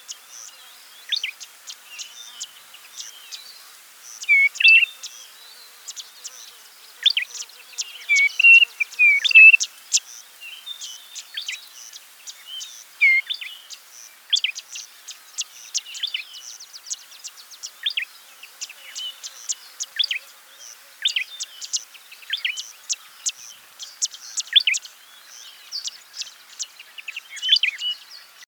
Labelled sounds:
Rufous-naped Lark (Mirafra africana)
- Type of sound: song